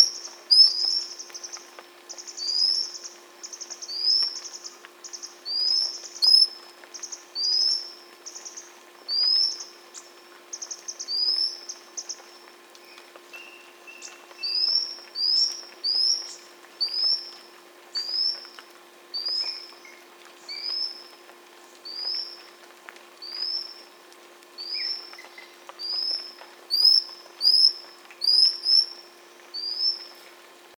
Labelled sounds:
White-capped Redstart (Phoenicurus leucocephalus)
- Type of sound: call